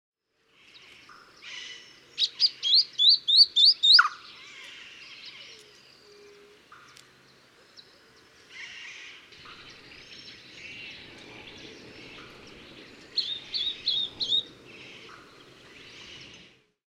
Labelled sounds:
Masked Gnatcatcher (Polioptila dumicola)